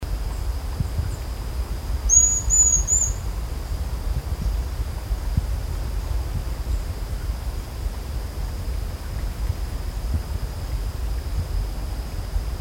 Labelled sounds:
Bronze-olive Pygmy Tyrant (Pseudotriccus pelzelni)
- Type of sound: song
- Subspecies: pelzelni
- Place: Morona-Santiago: 4.4 km E Chiguinda, Ecuador
- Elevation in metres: 1810
- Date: 2021-09-15 10:10